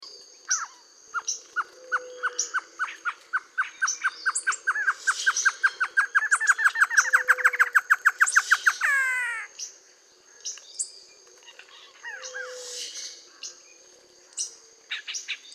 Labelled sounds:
Great Antshrike (Taraba major)
- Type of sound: song
- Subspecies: major
- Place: RN Chuchini, Beni Department, Bolivia
- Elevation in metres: 150
- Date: 2021-11-10 06:02